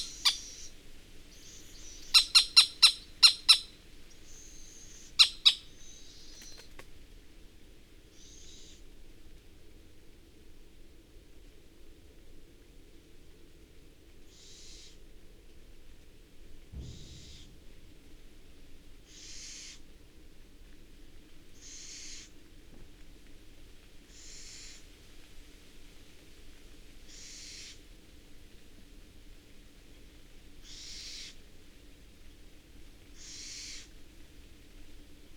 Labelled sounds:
Little Owl (Athene noctua)